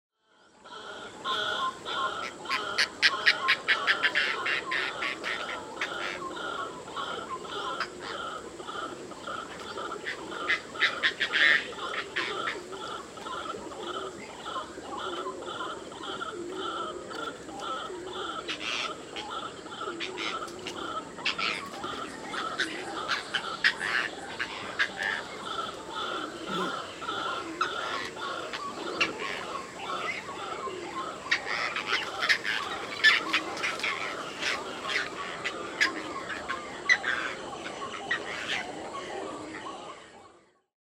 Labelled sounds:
Oriental Darter (Anhinga melanogaster)